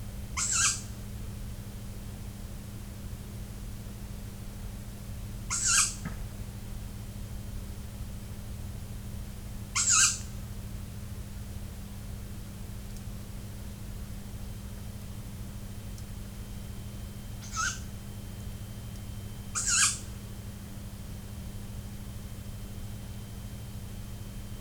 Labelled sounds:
Tawny Owl (Strix aluco)
- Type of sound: begging call